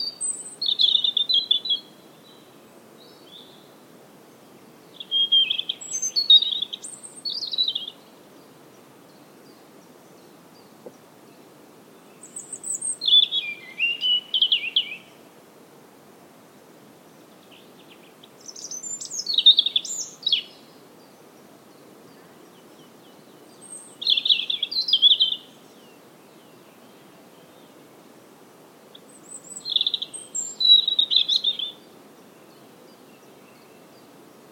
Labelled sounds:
European Robin (Erithacus rubecula)
- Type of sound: song